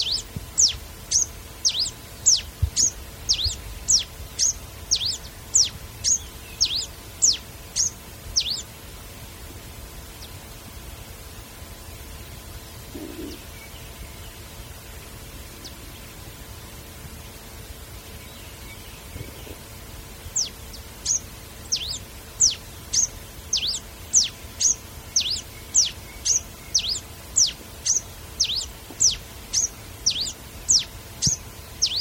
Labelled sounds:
Rusty-browed Warbling Finch (Microspingus erythrophrys)
- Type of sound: dawn song